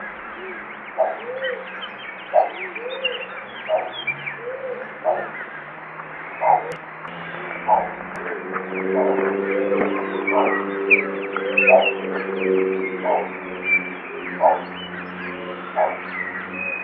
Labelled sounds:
Wallace's Scops Owl (Otus silvicola)
- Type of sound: song
- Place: Danau Rana Mese, Flores, Indonesia
- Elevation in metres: 1200
- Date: 2015-07-18 19:00